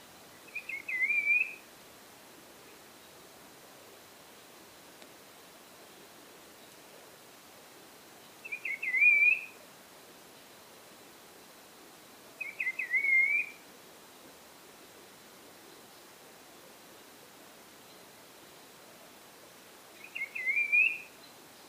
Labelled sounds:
Rufous-browed Peppershrike (Cyclarhis gujanensis)
- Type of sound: subsong
- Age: adult
- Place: São José dos Campos, São Paulo, Brazil
- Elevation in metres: 950
- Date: 2022-06-26 15:35